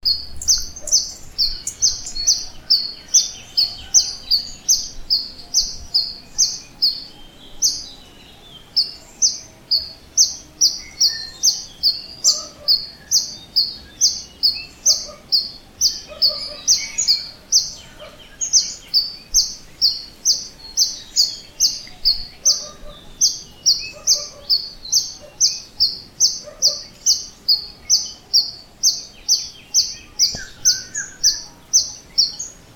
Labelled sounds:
Brown-throated Sunbird (Anthreptes malacensis)
- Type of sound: song
- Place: Teochew Cemetery Park (near Bangkok), Sathon, Krung Thep Maha Nakhon, Thailand
- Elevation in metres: 0
- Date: 2024-04-08 09:00